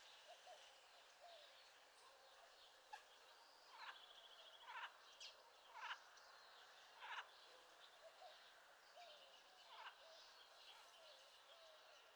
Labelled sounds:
Yellow-headed Amazon (Amazona oratrix)
- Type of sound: call